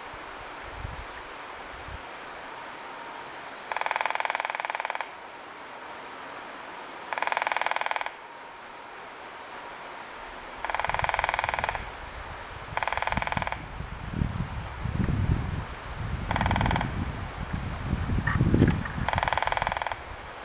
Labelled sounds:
Lesser Spotted Woodpecker (Dryobates minor)
- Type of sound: drumming